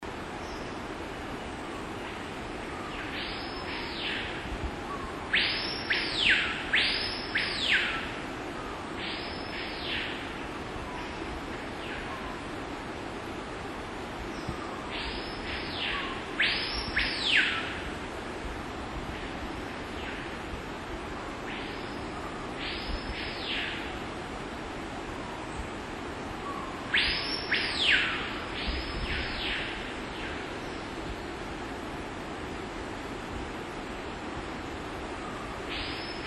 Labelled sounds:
Screaming Piha (Lipaugus vociferans)
- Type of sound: song
- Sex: male
- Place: Fazenda Bananeiras, Estação Ecológica de Murici, State of Alagoas, Brazil
- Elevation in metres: 550
- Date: 2010-10-10 06:30
- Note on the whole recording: At least three birds were recorded